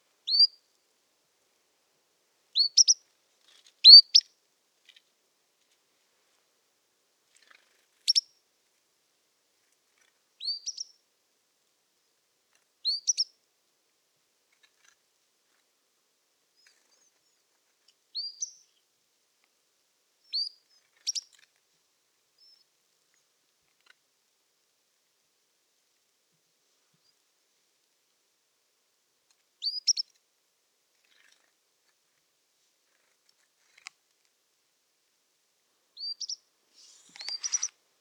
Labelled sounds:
Coal Tit (Periparus ater)
- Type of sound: alarm call, call
- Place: Bois-d'Amont, Jura, Bourgogne-Franche-Comté, France
- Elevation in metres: 1200
- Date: 2021-01-01 08:00